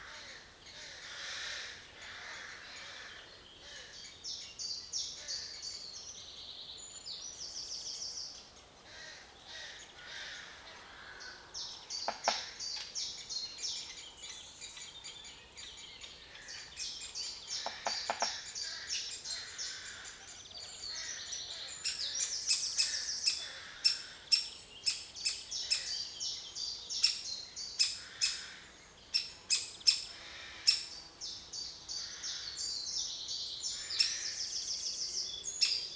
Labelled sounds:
Great Spotted Woodpecker (Dendrocopos major)